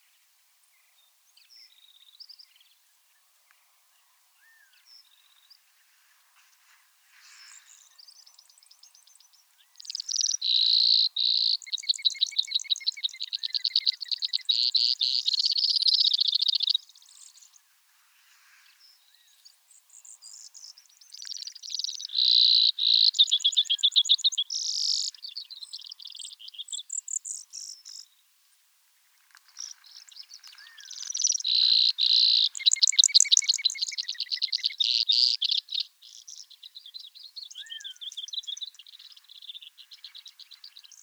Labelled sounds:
Brewer's Sparrow (Spizella breweri)
- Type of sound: song